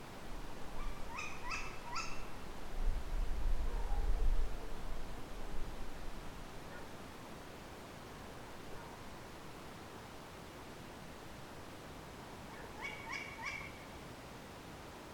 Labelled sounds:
Tawny Owl (Strix aluco)
- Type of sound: call
- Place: Great Britain (near London), Greater London, England, United Kingdom
- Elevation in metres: 70
- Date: 2020-12-06 02:50